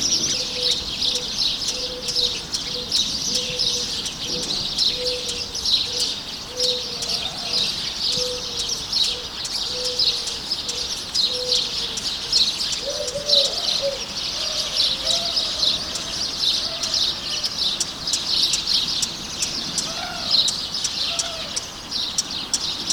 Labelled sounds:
House Sparrow (Passer domesticus)